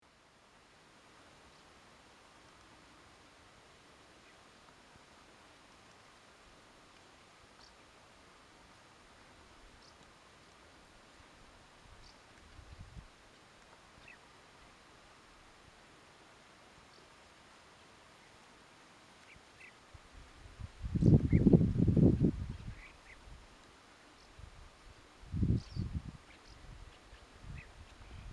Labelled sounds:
European Bee-eater (Merops apiaster)
- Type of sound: flight call
- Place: Toky, Pidvolochys'kyi district, Ternopil's'ka oblast, Ukraine
- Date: 2017-09-04 13:15